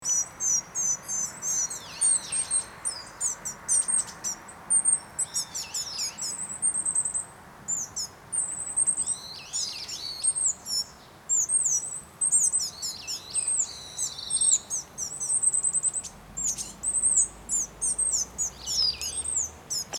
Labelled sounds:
Coal Tit (Periparus ater)
- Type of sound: call
- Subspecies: ater
- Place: Dalian, China
- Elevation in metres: 30
- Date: 2015-10-23 16:00
- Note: Group moving in coniferous trees